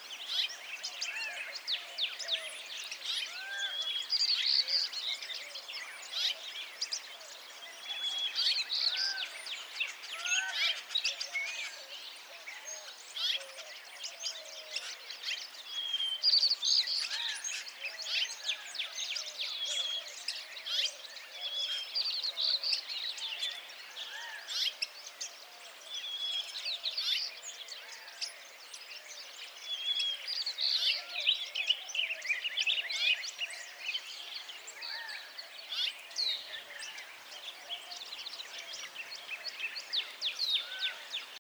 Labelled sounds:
White-crowned Sparrow (Zonotrichia leucophrys)
- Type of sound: song